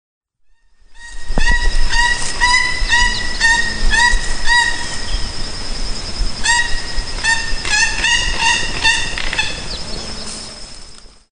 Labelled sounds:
Plate-billed Mountain Toucan (Andigena laminirostris)
- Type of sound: song
- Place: Ricaurte, RN La Planada, Narino, Colombia
- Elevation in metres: 2900
- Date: 2020-02-06 16:30